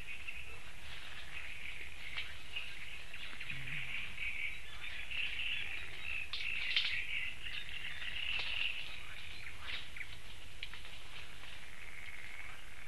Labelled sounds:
Eurasian Bittern (Botaurus stellaris)
- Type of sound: song